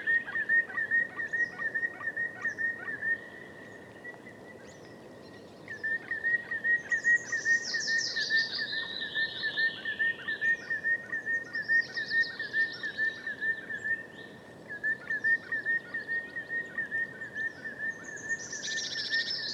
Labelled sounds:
Common Greenshank (Tringa nebularia)
- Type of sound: song